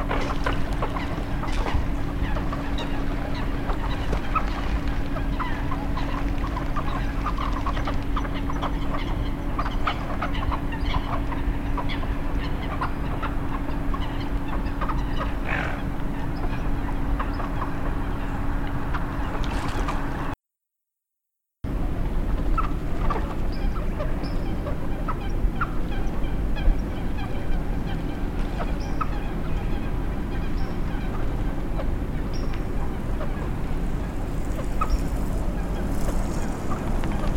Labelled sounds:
Tufted Duck (Aythya fuligula)
- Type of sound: call